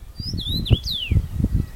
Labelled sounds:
Common Rosefinch (Carpodacus erythrinus)
- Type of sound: song
- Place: IJmuiden, Velsen, Noord-Holland, Netherlands
- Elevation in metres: 0
- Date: 2012-05-29 13:45